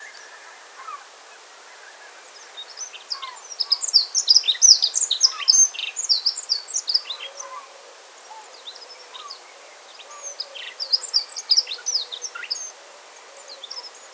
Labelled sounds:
Dunnock (Prunella modularis)
- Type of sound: song
- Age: adult
- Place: Straumsbukta SNI, Norway
- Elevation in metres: 10
- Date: 2021-04-25 07:00
- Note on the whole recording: Mixpre3 II Telinga